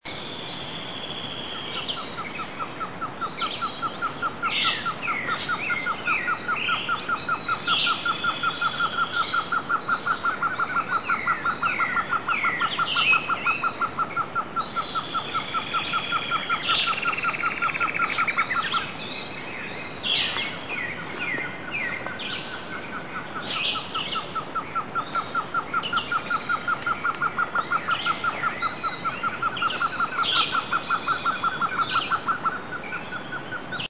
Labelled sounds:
Blue-crowned Trogon (Trogon curucui)
- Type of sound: song
- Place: Mata de Aldeia, Camaragibe, Pernambuco, Brazil
- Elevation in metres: 70
- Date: 2004-12-24 7:00
- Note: three individuals, on undergrowth